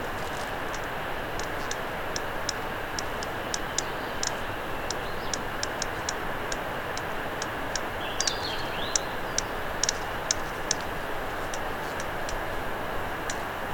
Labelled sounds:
Brown-flanked Bush Warbler (Horornis fortipes)
- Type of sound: call